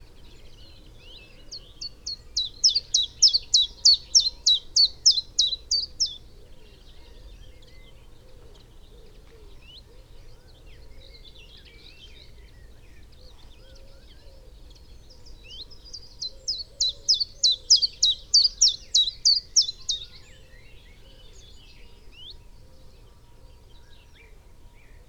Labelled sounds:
Common Chiffchaff (Phylloscopus collybita)
- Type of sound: call, song
- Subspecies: collybita
- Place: Ryedale District (near Helperthorpe), North Yorkshire, England, United Kingdom
- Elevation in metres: 80
- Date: 2022-06-04 05:19